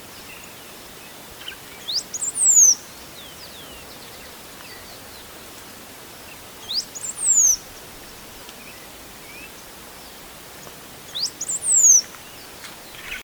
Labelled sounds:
Pampa Finch (Embernagra platensis)
- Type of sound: song